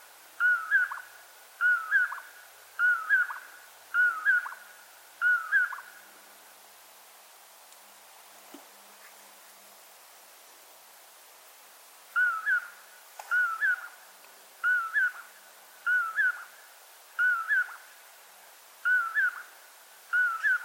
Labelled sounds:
Common Poorwill (Phalaenoptilus nuttallii)
- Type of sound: song